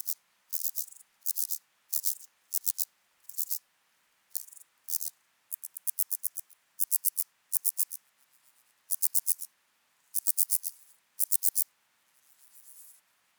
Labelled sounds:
Heath Grasshopper (Chorthippus vagans)
- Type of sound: calling song